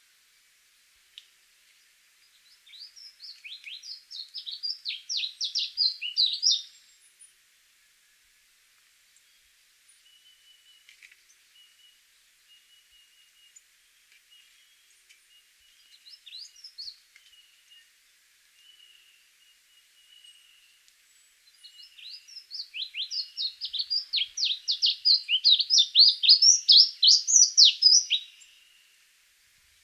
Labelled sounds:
Spectacled Whitestart (Myioborus melanocephalus)
- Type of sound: song